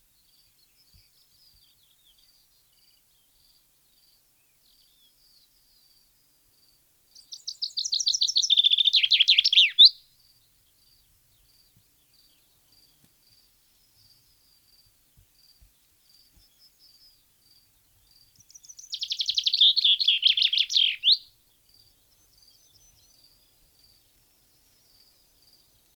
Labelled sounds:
Common Chaffinch (Fringilla coelebs)
- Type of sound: song